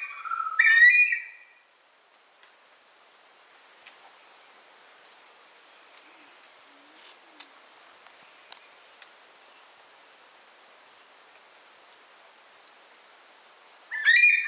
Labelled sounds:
Dusky Megapode (Megapodius freycinet)
- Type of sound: call